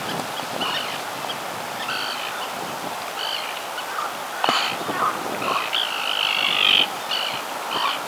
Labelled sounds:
Common Tern (Sterna hirundo)
- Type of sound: flight call
- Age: adult
- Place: Borskiy Rayon, Nizhegorodskaya oblast', Russian Federation
- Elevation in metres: 60
- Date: 2020-05-05 11:27